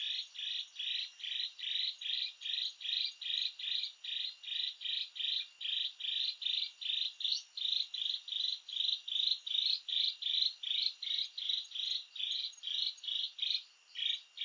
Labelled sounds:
Buff-breasted Babbler (Pellorneum tickelli)
- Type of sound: call